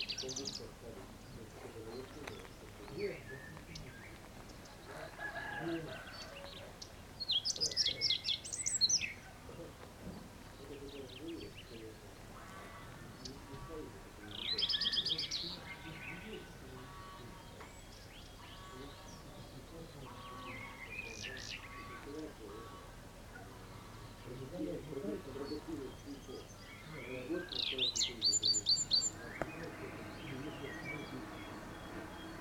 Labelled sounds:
Common Redstart (Phoenicurus phoenicurus)
- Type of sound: song